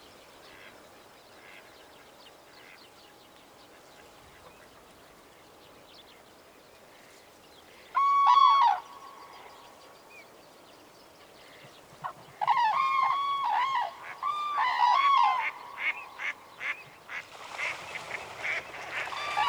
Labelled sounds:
Common Crane (Grus grus)
- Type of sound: call